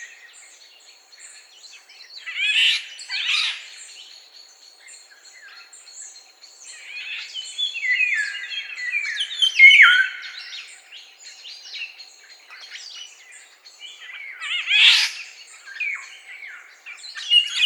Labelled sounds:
Eurasian Golden Oriole (Oriolus oriolus)